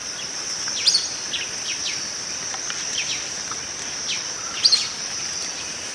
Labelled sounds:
Lesser Whistling Duck (Dendrocygna javanica)
- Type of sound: flight call
- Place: Ghodaghodi Lake Area, Kailali, Far-Western Region, Nepal
- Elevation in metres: 110
- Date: 2015-07-10 07:00